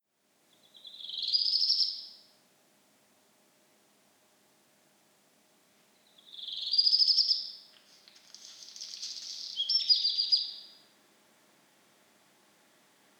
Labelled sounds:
Black Redstart (Phoenicurus ochruros)
- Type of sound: song
- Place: Cordes-sur-Ciel, Tarn, Occitanie, France
- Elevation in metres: 280
- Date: 2020-04-10 04:10